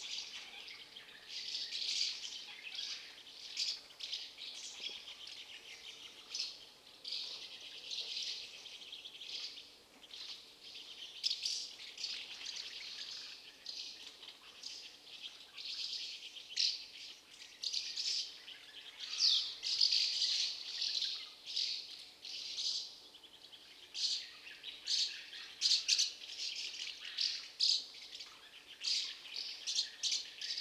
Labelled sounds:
Common House Martin (Delichon urbicum)
- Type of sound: flight call